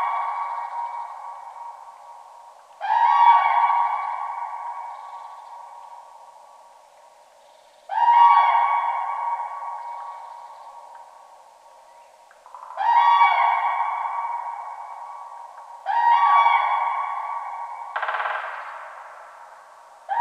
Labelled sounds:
Common Crane (Grus grus)